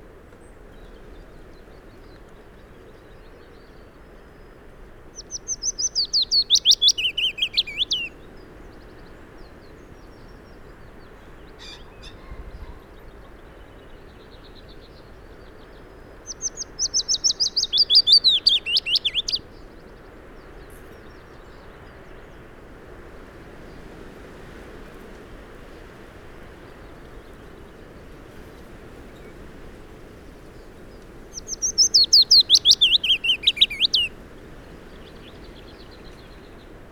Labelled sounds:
Willow Warbler (Phylloscopus trochilus)
- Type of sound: song